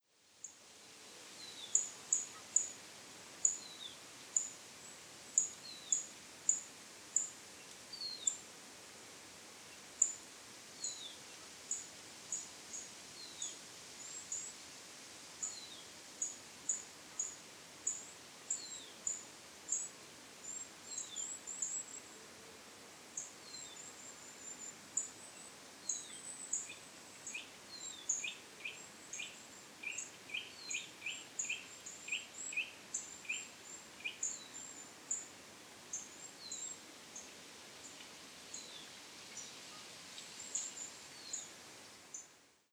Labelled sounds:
Rustic Bunting (Emberiza rustica)
- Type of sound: call
- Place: Sönnerstgrundet, Umeå, Västerbottens län, Sweden
- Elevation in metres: 0
- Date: 2022-09-06 05:00